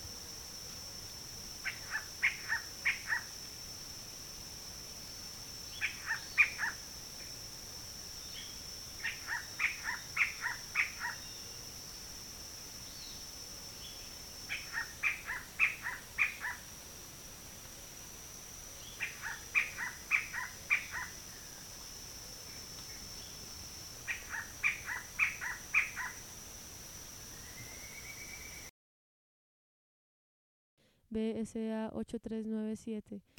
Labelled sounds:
Jet Antbird (Cercomacra nigricans)